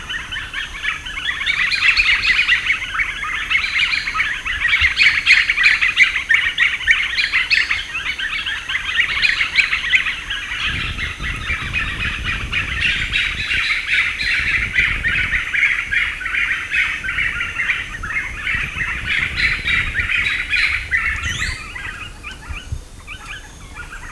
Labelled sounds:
White-fronted Nunbird (Monasa morphoeus)
- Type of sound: song